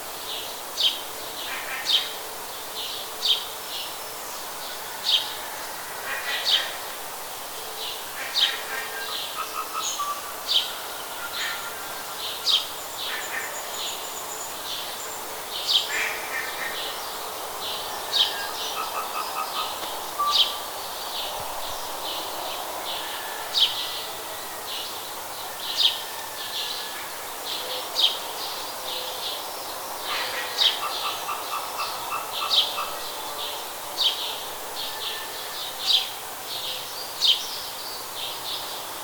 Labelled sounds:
House Sparrow (Passer domesticus)
- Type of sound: call, song
- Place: Invercargill, Invercargill City, Southland, New Zealand
- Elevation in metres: 20
- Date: 2012-01-03 06:30